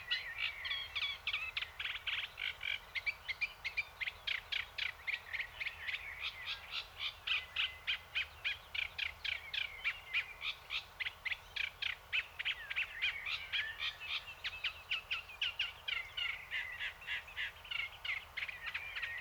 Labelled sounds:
Eurasian Reed Warbler (Acrocephalus scirpaceus)
- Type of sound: song